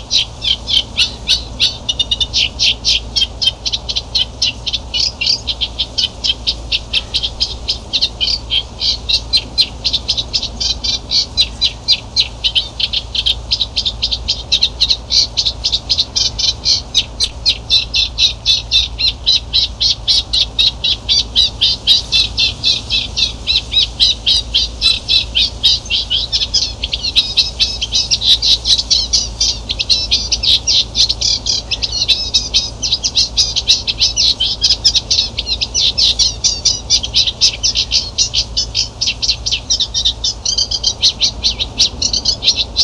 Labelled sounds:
Eurasian Reed Warbler (Acrocephalus scirpaceus)